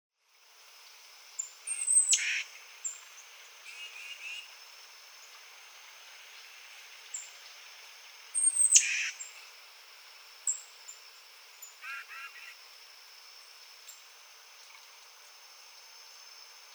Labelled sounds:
Tufted Titmouse (Baeolophus bicolor)
- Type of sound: call
- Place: Oak Hammock Trail, Merritt Island NWR, Brevard County, Florida, United States
- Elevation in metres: 0
- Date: 2014-01-14 08:13
- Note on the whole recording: in feeding flock